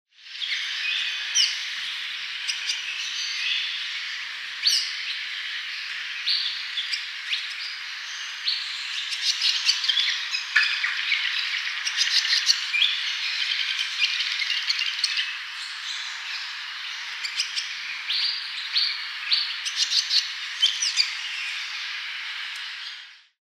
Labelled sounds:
Cave Swallow (Petrochelidon fulva)
- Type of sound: flight call, song
- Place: SW 216th Street by SR 821, Cutler Ridge, Miami-Dade County, Florida, United States
- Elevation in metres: 0
- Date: 2014-05-24 07:33
- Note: dozens flying and in nests, under low bridge over canal